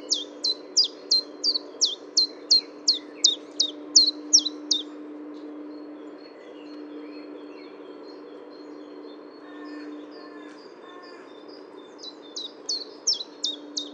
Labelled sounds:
Common Chiffchaff (Phylloscopus collybita)
- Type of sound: song